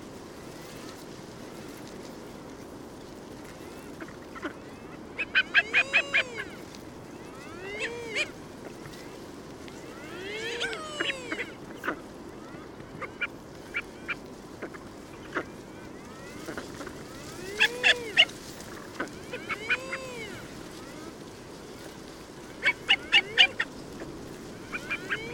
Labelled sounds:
Common Pochard (Aythya ferina)